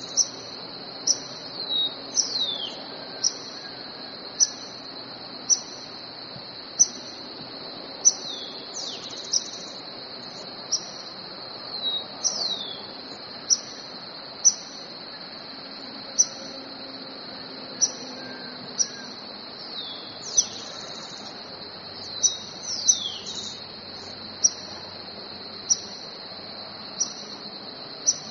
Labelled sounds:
Black Phoebe (Sayornis nigricans)
- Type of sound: song